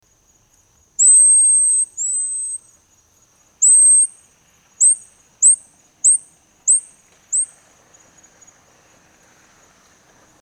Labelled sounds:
Spotted Quail-thrush (Cinclosoma punctatum)
- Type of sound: call
- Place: Kings Tableland Road, Wentworth Falls, New South Wales, Australia
- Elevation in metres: 850
- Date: 2016-01-10 11:15
- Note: calls from the same bird as in XC329690, given as it started walking on the ground in dense growth in response to playback